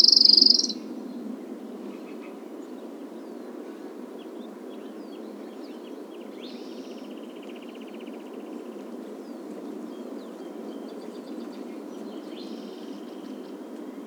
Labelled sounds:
Orange-crowned Warbler (Leiothlypis celata)
- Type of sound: song